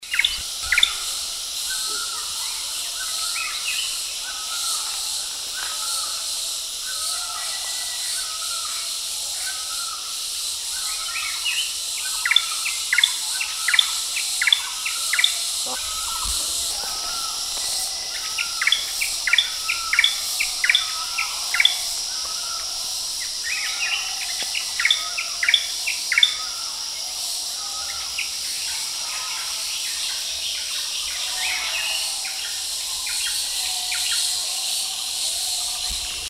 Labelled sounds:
Bronzed Drongo (Dicrurus aeneus)
- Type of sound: song
- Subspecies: aeneus
- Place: Kaeng Krachan National Park, KM 26-29, Phetchaburi, Thailand
- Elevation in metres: 750
- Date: 2012-01-25